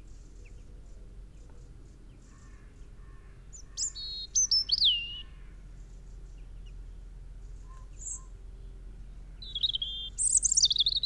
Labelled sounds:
European Robin (Erithacus rubecula)
- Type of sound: song